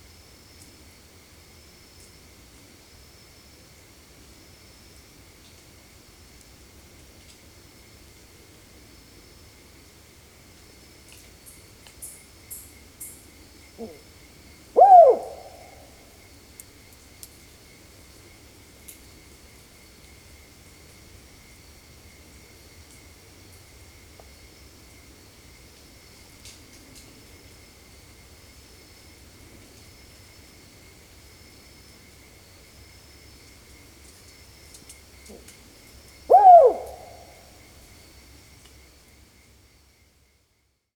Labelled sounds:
Black-banded Owl (Strix huhula)